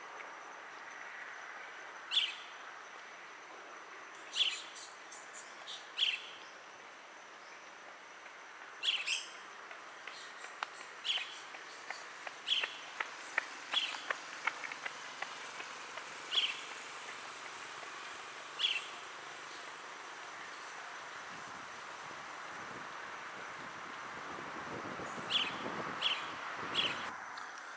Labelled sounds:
Boat-billed Flycatcher (Megarynchus pitangua)
- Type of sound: song